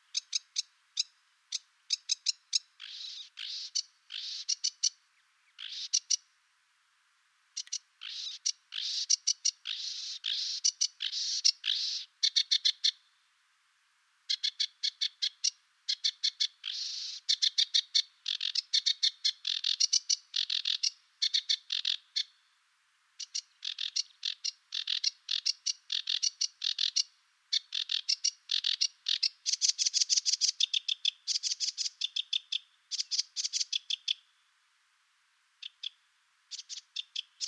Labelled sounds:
Sedge Warbler (Acrocephalus schoenobaenus)